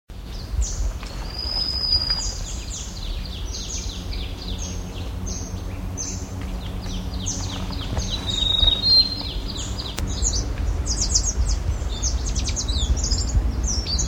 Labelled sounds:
Yellow-bellied Fantail (Chelidorhynx hypoxanthus)
- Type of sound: call, song
- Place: Doi Inthanon, Km 37 jeep track, Thailand
- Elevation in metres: 1900
- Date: 1994-12-30 08:00
- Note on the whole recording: amplified in the first 10%